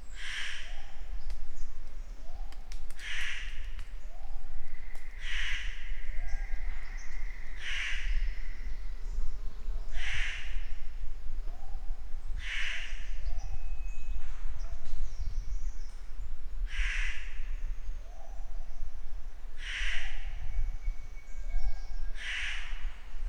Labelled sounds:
Satin Bowerbird (Ptilonorhynchus violaceus)
- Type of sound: call